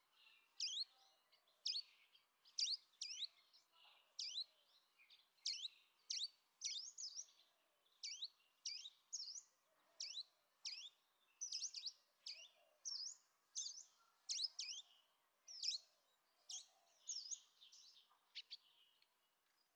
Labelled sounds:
Yellow-browed Warbler (Phylloscopus inornatus)
- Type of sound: song